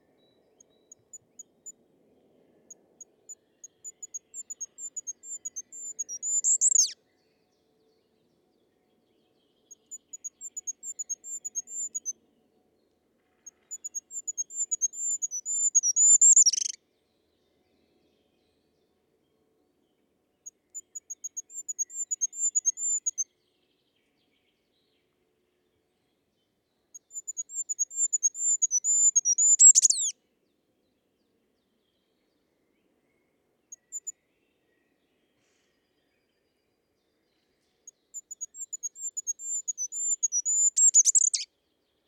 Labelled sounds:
Goldcrest (Regulus regulus)
- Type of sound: song
- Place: Ravensburg, Tübingen, Baden-Württemberg, Germany
- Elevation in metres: 440
- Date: 2015-04-15 18:00